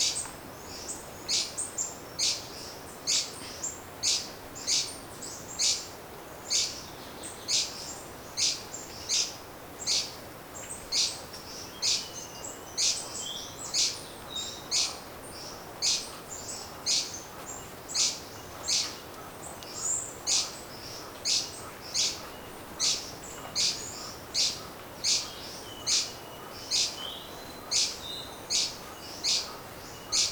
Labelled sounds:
White-whiskered Hermit (Phaethornis yaruqui)
- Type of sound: song